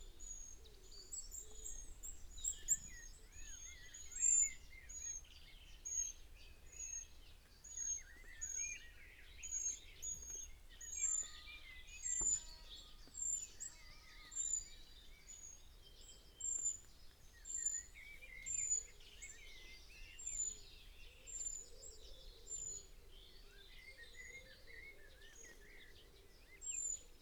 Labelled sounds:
Eurasian Treecreeper (Certhia familiaris)
- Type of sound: call
- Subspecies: britannica
- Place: Ryedale District (near West Lutton), North Yorkshire, England, United Kingdom
- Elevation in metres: 100
- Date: 2021-07-04 07:25